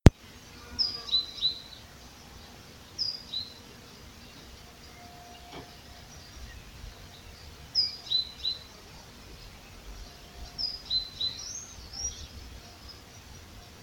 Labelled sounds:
Great Tit (Parus major)
- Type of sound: subsong
- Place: Cuenca Alta del Manzanares (near Soto del Real), Madrid, Comunidad de Madrid, Spain
- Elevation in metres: 950
- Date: 2020-01-23 20:03
- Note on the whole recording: Dudoso Grabado en urbanización de baja densidad con abundante arbolado